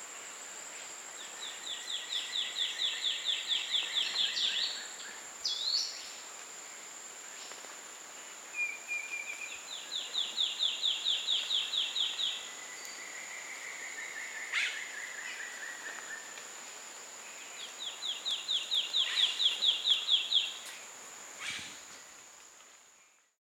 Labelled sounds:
Lemon-chested Greenlet (Hylophilus thoracicus)
- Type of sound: song